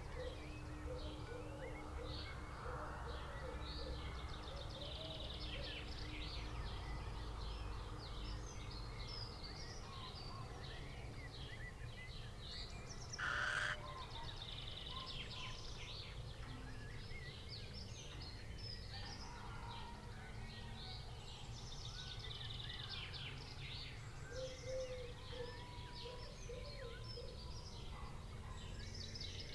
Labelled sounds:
Little Owl (Athene noctua)
- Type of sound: call